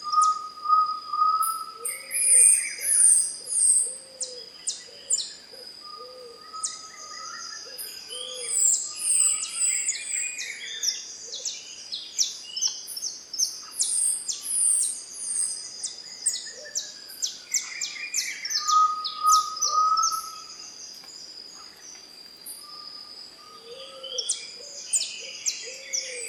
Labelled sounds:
Saffron Finch (Sicalis flaveola)
- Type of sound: song